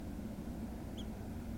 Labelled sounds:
Eurasian Oystercatcher (Haematopus ostralegus)
- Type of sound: flight call
- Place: Culemborg, Culemborg, Gelderland, Netherlands
- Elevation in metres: 0
- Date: 2018-10-08 02:00